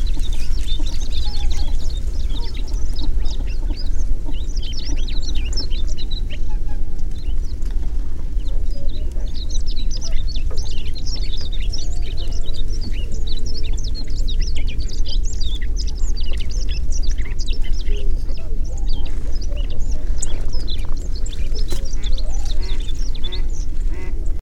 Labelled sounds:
Yellow-throated Bunting (Emberiza elegans)